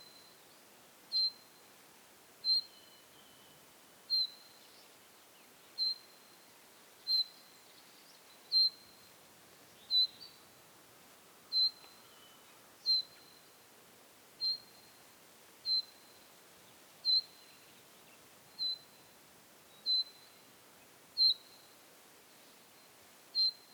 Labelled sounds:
Common Chaffinch (Fringilla coelebs)
- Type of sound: call